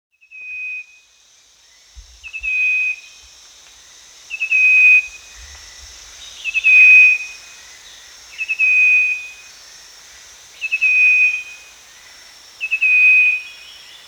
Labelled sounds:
Striped Wren-Babbler (Kenopia striata)
- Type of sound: song
- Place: Danum Valley, Sabah, Borneo, Malaysia
- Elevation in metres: 240
- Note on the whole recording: score for single triple note song